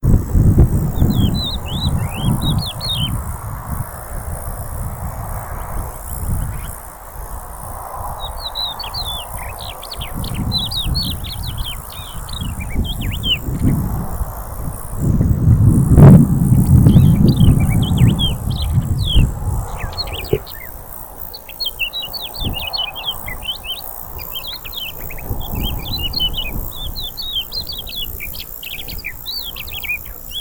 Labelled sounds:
Crested Lark (Galerida cristata)
- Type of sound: song
- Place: Yahyalı, Yahyalı, Kayseri, Turkey
- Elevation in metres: 1200
- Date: 2019-06-14 13:00